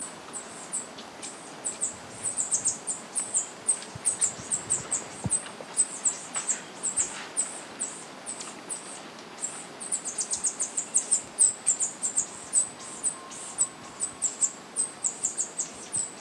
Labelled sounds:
Tepui Whitestart (Myioborus castaneocapilla)
- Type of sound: song
- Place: Upper escalera, Bolivar, Venezuela
- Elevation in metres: 1000
- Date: 2002-07-27 07:00
- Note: ID certainty 90%. (Archiv. tape 154 side A track 17 seq. A)